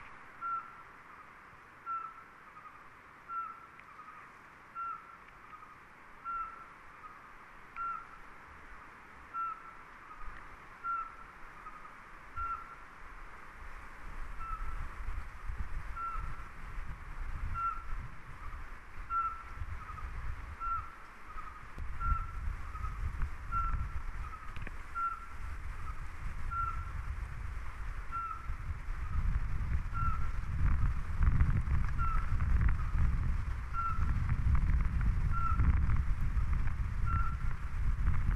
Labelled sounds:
Eurasian Pygmy Owl (Glaucidium passerinum)
- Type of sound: song
- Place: Prazzo, Italy
- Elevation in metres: 1600
- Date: 2010-12-18